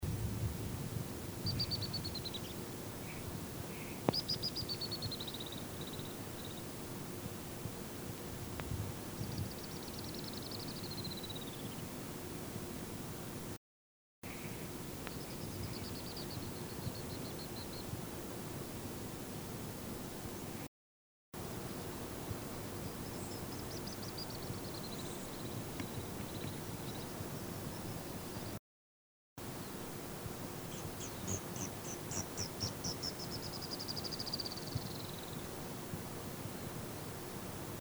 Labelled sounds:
Rusty-vented Canastero (Asthenes dorbignyi)
- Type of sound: stuttersong
- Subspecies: consobrina
- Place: La Paz: La Paz Canyon 3200 m, Bolivia
- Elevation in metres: 3200
- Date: 1987-04-26
- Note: Ref. tape 4B 443-444, -445, -446, -448, -150